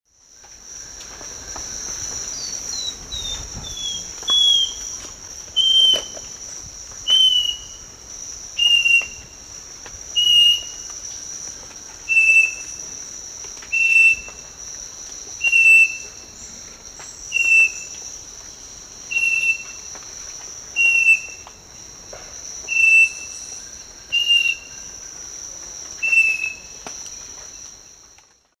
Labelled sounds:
Southern Nightingale-Wren (Microcerculus marginatus)
- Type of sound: song
- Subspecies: marginatus
- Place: Napo: Río Hollín 17 road km NE Archidona, Ecuador
- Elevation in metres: 750